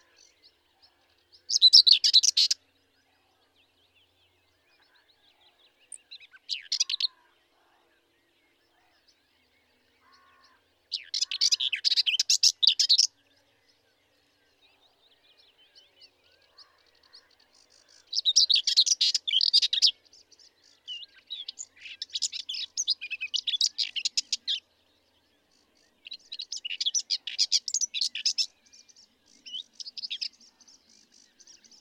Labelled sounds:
Common Whitethroat (Curruca communis)
- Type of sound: song